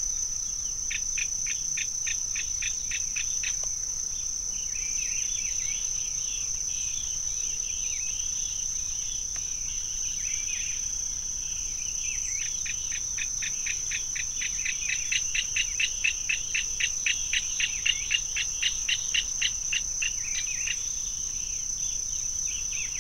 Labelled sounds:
Russet-crowned Crake (Rufirallus viridis)
- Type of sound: call